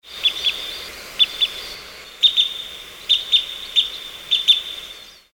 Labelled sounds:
Parrot Crossbill (Loxia pytyopsittacus)
- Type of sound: flight call
- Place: Kallmossberget, Sweden
- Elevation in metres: 170
- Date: 2020-02-02 07:48